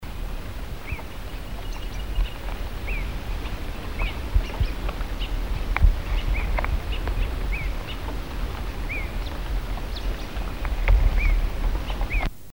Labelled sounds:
Santa Marta Bush Tyrant (Myiotheretes pernix)
- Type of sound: call
- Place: Estacion San Lorenzo arriba (PNN Sierra Nevada de Santa Marta), Vereda San Lorenzo, Mpio San Lorenzo, Magdalena, Colombia
- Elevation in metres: 2300
- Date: 2000-11-02